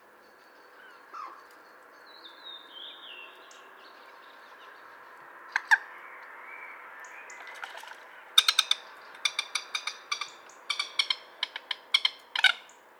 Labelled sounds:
Eurasian Coot (Fulica atra)